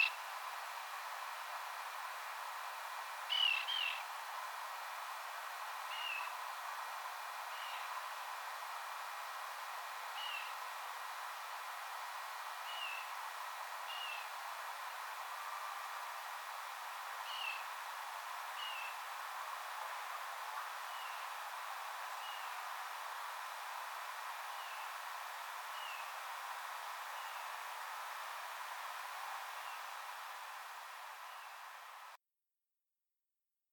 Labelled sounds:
Common Tern (Sterna hirundo)
- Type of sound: nocturnal flight call